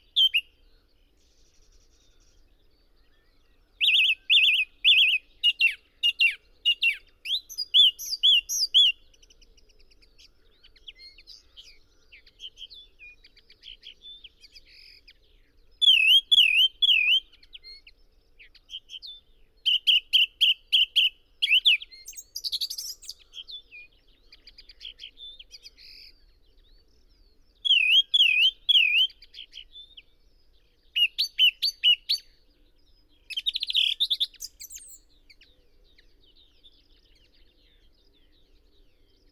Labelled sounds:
Song Thrush (Turdus philomelos)
- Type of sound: song